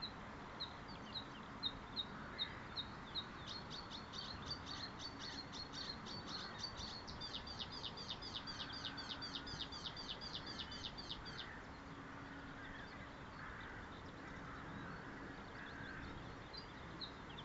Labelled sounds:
Bluethroat (Luscinia svecica)
- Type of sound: song